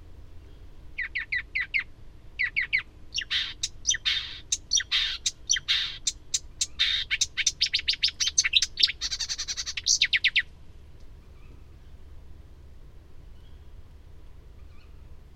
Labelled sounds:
Marsh Warbler (Acrocephalus palustris)